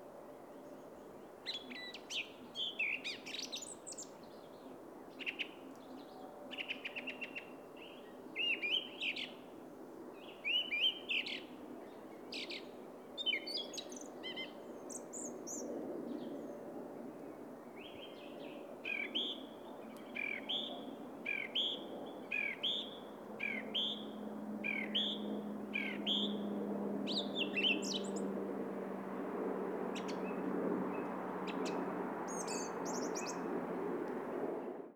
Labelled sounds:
Song Thrush (Turdus philomelos)
- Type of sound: song